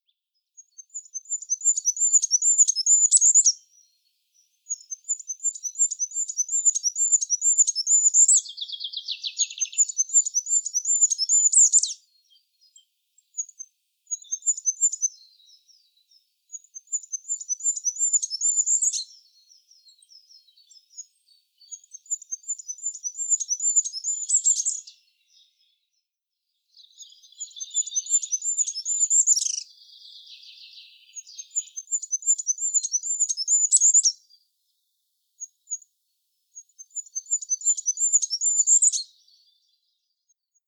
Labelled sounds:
Goldcrest (Regulus regulus)
- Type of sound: song
- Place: Essen-Werden, Ruhrgebiet, Nordrhein-Westfalen, Germany
- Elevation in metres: 90
- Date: 2017-04-10 09:00